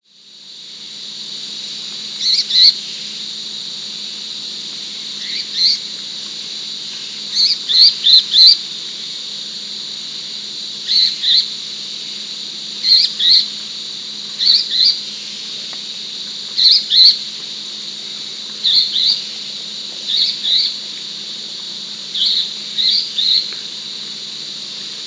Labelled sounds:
Yellow-bellied Bulbul (Alophoixus phaeocephalus)
- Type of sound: call
- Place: Borneo Rainforest Lodge, Danum Valley, Sabah, Borneo, Malaysia
- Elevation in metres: 150
- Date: 2013-12-25 15:54